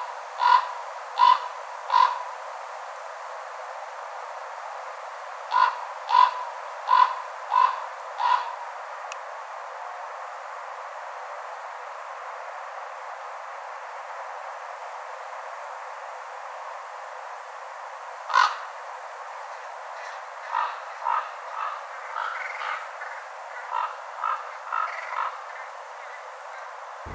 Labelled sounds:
Northern Raven (Corvus corax)
- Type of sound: call